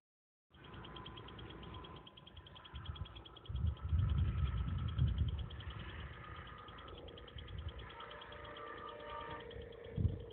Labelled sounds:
Jungle Prinia (Prinia sylvatica)
- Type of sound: alarm call
- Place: Thailavaram, Kanchipuram, Tamil Nadu, India
- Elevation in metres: 50
- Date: 2016-09-03 16:00
- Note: An adult Jungle Prinia was sending out the alarm call as I was approaching the bush in which it was foraging